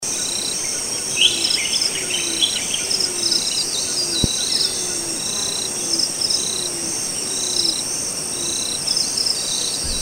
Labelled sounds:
Afep Pigeon (Columba unicincta)
- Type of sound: call
- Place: Bobiri Butterfly Reserve, Ghana
- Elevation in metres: 300
- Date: 2010-03-09
- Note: Several bulbul/greenbul's in the foreground